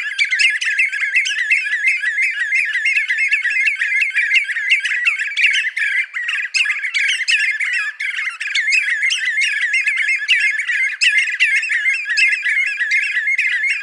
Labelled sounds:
Black-fronted Nunbird (Monasa nigrifrons)
- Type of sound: song